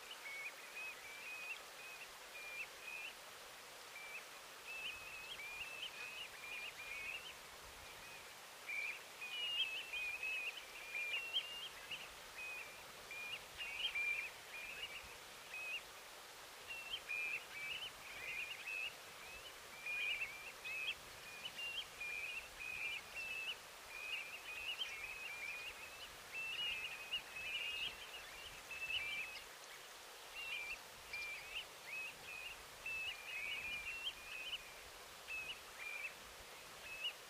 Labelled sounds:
Common Ringed Plover (Charadrius hiaticula)